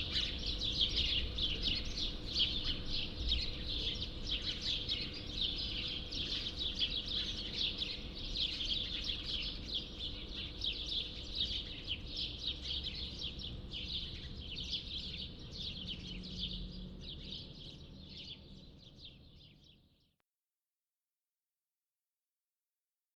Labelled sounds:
House Sparrow (Passer domesticus)
- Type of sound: song